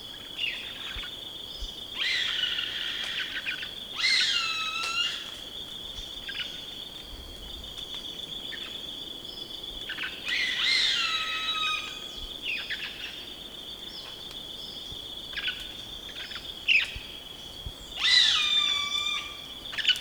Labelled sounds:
Roadside Hawk (Rupornis magnirostris)
- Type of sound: song